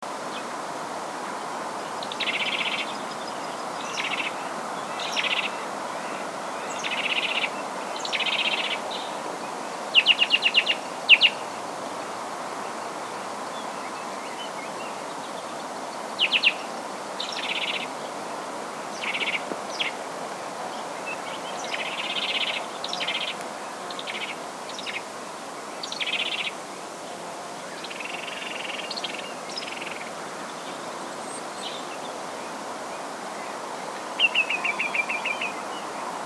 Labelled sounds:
Ashy Tit (Melaniparus cinerascens)
- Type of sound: call, song
- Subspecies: cinerascens
- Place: Benfontijn Gamereserve, Lejweleputswa, Free State, South Africa
- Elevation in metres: 1200
- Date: 2013-01-04